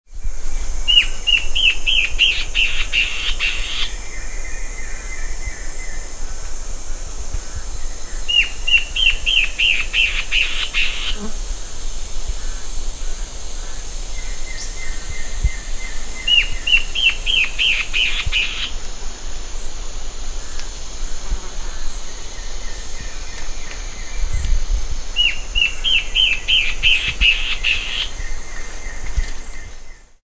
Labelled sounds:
Yellow-breasted Warbling Antbird (Hypocnemis subflava)
- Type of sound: song
- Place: Pantiacolla Lodge, Manu, Madre de Dios, Peru
- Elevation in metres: 450
- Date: 2010-10-05 07:50
- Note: Probably female. After playback and squeaking